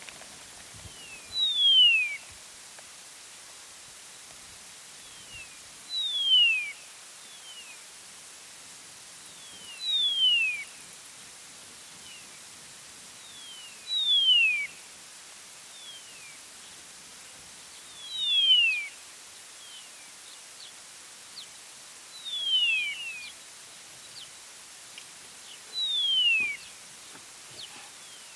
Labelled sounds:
Eastern Long-billed Lark (Certhilauda semitorquata)
- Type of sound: call
- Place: Cradock, Stormberg District, Eastern Cape, South Africa
- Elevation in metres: 1100
- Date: 2015-10-24 10:00
- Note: Bird seen calling from stony ridge in Karoo habitat